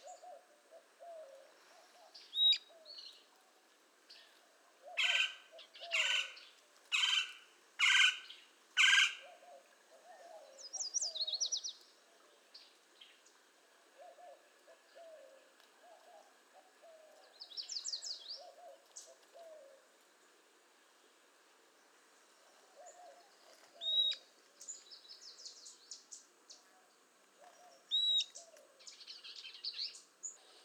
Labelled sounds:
Northern Beardless Tyrannulet (Camptostoma imberbe)
- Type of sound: call